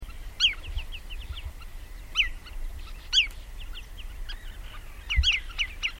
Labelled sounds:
Marsh Sandpiper (Tringa stagnatilis)
- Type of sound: call
- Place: Michałowo (near Pieńki), białostocki, Podlaskie Voivodeship, Poland
- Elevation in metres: 150
- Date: 2013-05-01 18:00